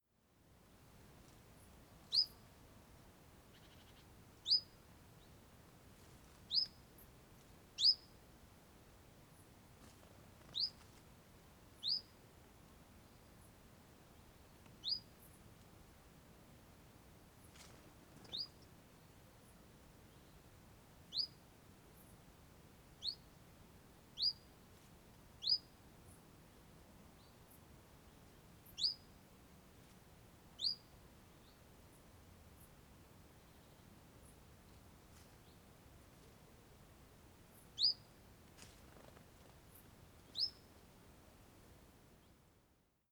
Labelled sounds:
Common Chiffchaff (Phylloscopus collybita)
- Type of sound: call
- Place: Gmina Wyry (near Wyry), Powiat mikołowski, Śląskie, Poland
- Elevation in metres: 260
- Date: 2020-09-15 17:55
- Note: Mixed forest, ZOOM H1n